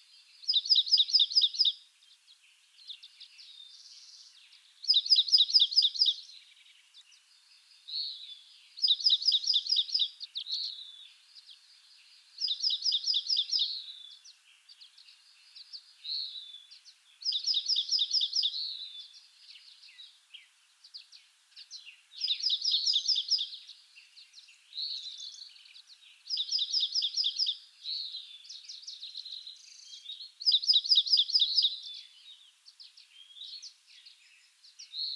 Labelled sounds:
Dark-eyed Junco (Junco hyemalis)
- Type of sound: dawn song